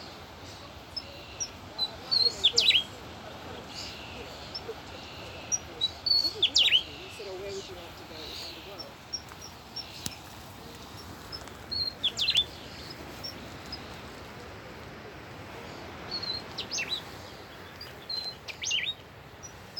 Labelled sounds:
Rufous Bristlebird (Dasyornis broadbenti)